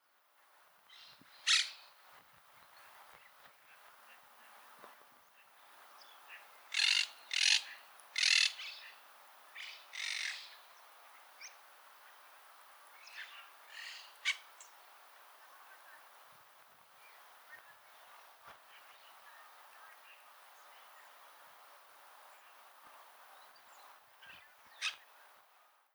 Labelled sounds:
Monk Parakeet (Myiopsitta monachus)
- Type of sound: call
- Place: Parque Juan Carlos I, Madrid, Comunidad de Madrid, Spain
- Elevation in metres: 650
- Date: 2017-10-29 09:00
- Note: 2-3 birds calling while roosting in trees